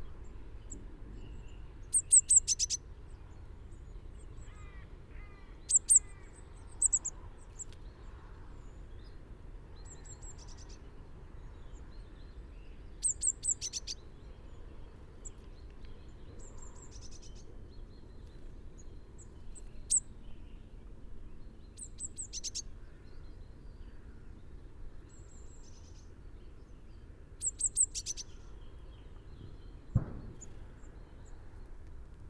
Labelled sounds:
Eurasian Blue Tit (Cyanistes caeruleus)
- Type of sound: call